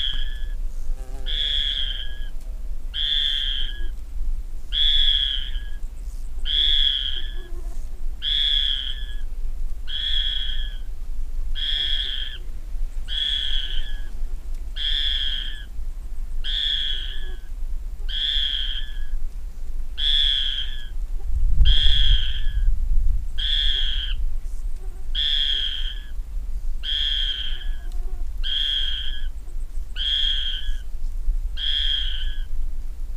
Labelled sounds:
Ocellated Crake (Micropygia schomburgkii)
- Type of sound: song